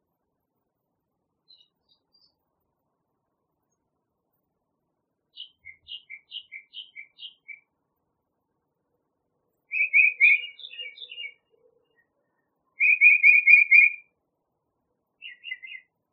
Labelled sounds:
Northern Mockingbird (Mimus polyglottos)
- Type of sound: call